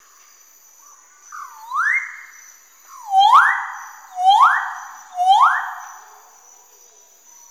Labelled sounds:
Magnificent Riflebird (Ptiloris magnificus)
- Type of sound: song
- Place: Nymbokrang, Indonesia
- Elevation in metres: 185
- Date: 2019-08-18 06:40